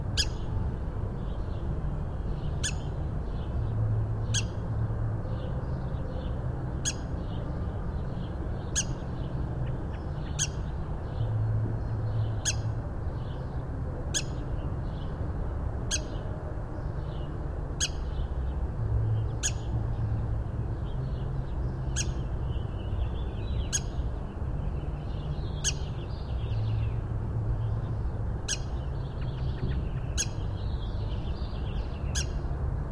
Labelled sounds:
Canyon Towhee (Melozone fusca)
- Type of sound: call
- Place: Mx, Distrito Federal, Lomas de Bezares, Calle Colina, Mexico
- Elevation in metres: 2400
- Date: 2016-03-13 07:00